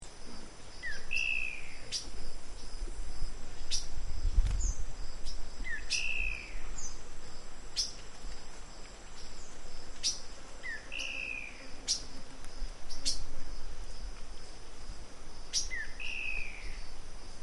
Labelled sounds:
Riparian Antbird (Cercomacroides fuscicauda)
- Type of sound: song
- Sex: male
- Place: Manu Learning Center, Madre de Dios, Peru
- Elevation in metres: 500
- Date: 2011-06-22 10:04
- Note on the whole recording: Typical, natural song. In advanced secondary forest growth near the lagoon. Silver-beaked Tanagers calling incessantly throughout in background